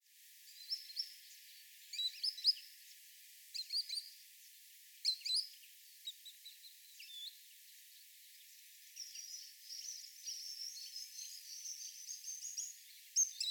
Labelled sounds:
Green Sandpiper (Tringa ochropus)
- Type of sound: alarm call, flight call
- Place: Alvega (near Ortiga), Abrantes, Santarém, Portugal
- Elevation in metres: 40
- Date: 2021-02-26 12:00